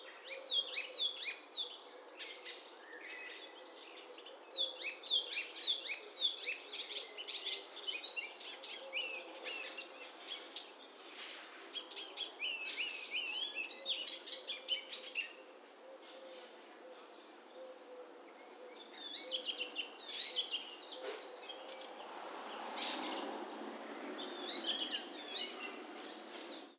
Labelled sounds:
Icterine Warbler (Hippolais icterina)
- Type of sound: song
- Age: adult
- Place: Leszno, Leszno, wielkopolskie, Poland
- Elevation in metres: 100
- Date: 2020-05-09 16:46
- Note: Recording modifications: high pass filter 600 Hz 6 dB, Gain +10 dB. ZOOM H1n. Modified using Audacity. Habitat: Small city park, next to the street. Weather and other conditions: Sunny, clear sky